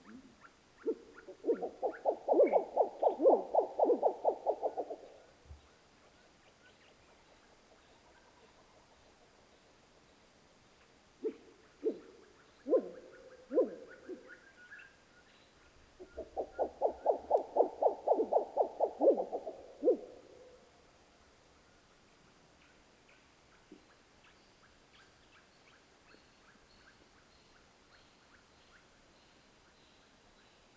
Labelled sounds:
Mottled Owl (Strix virgata)